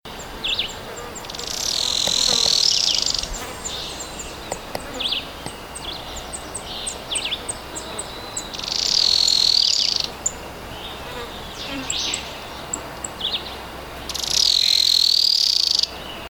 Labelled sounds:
Short-billed Canastero (Asthenes baeri)
- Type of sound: song
- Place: Gran Chaco, Departamento de Tarija, Bolivia
- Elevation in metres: 300
- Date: 2018-12-09 08:20